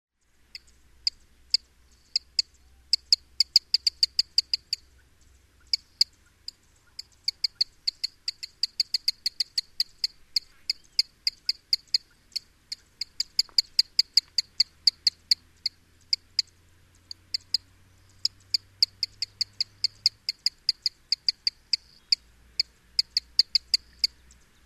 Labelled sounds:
Subdesert Brush Warbler (Nesillas lantzii)
- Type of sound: call
- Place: Tulear plains, Toliara, Madagascar
- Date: 2012-10-16 10:00